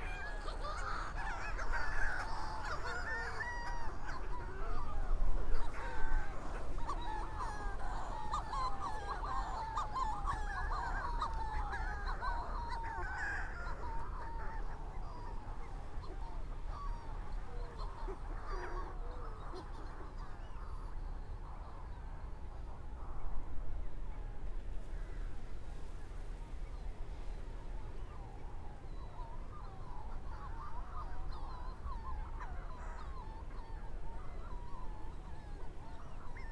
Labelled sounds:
Manx Shearwater (Puffinus puffinus)
- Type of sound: call